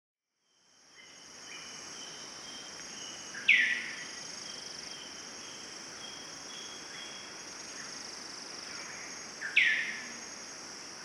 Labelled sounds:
Black-sided Robin (Poecilodryas hypoleuca)
- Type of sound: call
- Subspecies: steini
- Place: Kota Waisai, Kabupaten Raja Ampat, Papua Barat, Indonesia
- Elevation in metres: 30
- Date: 2019-08-27 08:00